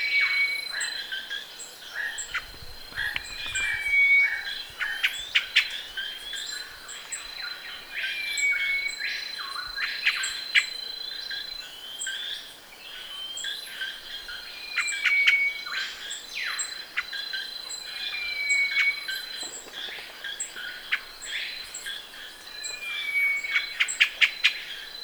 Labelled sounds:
Island Thrush (Turdus poliocephalus)
- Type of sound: call